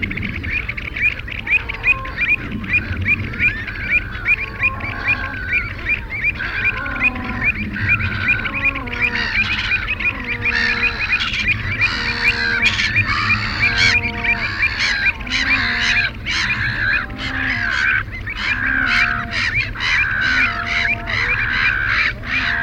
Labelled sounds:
Pied Avocet (Recurvirostra avosetta)